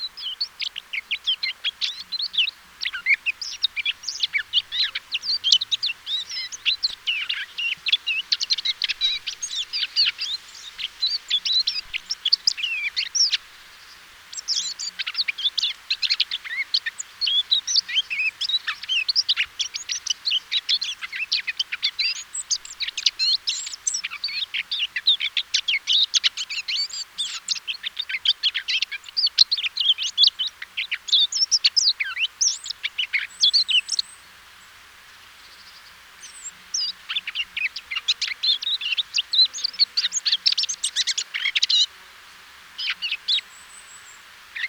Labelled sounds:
Eurasian Blackcap (Sylvia atricapilla)
- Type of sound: subsong